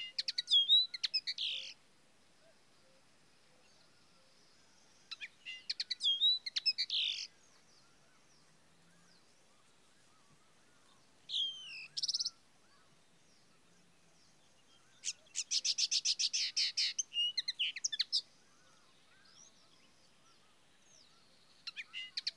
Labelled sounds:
Common Linnet (Linaria cannabina)
- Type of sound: song